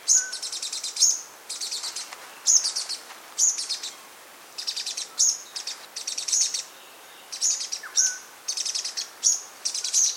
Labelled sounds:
Whitehead (Mohoua albicilla)
- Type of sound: call
- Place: Tawharanui Regional Park, Auckland, Auckland, New Zealand
- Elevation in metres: 20
- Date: 2013-01-03 11:15